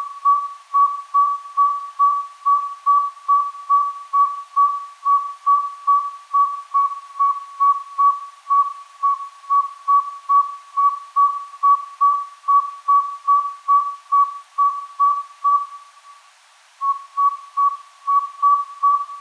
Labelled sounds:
Northern Saw-whet Owl (Aegolius acadicus)
- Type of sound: song